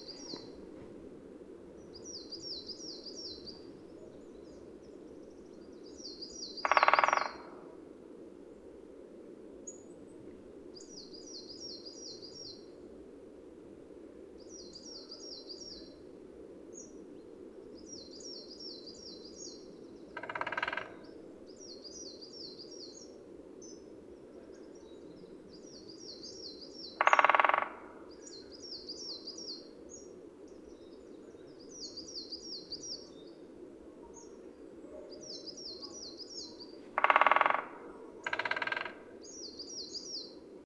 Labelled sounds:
Great Spotted Woodpecker (Dendrocopos major)
- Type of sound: drumming